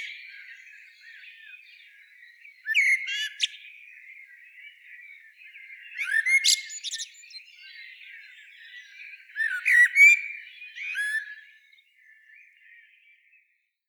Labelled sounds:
Common Blackbird (Turdus merula)
- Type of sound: song